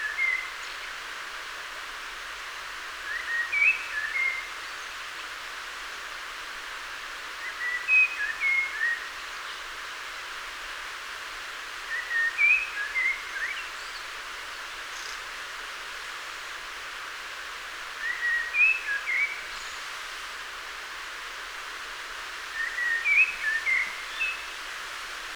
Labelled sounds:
Common Blackbird (Turdus merula)
- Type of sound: song